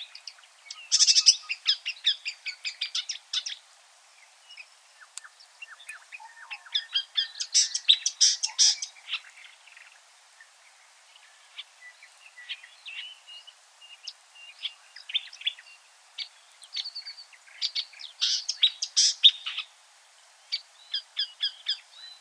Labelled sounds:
Marsh Warbler (Acrocephalus palustris)
- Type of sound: song